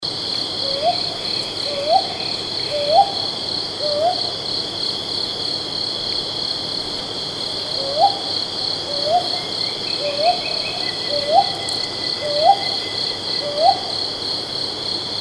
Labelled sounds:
Brown Hawk-Owl (Ninox scutulata)
- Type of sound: song
- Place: Dong Nai, Tân Phú, Đồng Nai, Vietnam
- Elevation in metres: 120
- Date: 2018-03-24 04:40